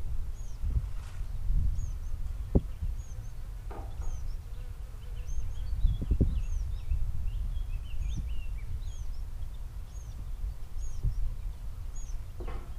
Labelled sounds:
European Crested Tit (Lophophanes cristatus)
- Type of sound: call